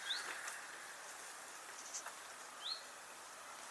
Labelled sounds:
Common Chiffchaff (Phylloscopus collybita)
- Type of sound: call
- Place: Estuário do Âncora, Caminha, Viana do Castelo, Portugal
- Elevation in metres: 0
- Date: 2021-08-20 11:08